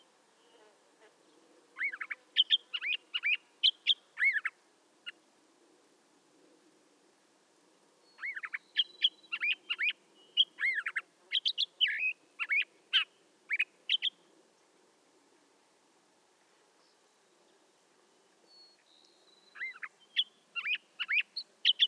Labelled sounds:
Curve-billed Thrasher (Toxostoma curvirostre)
- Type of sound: song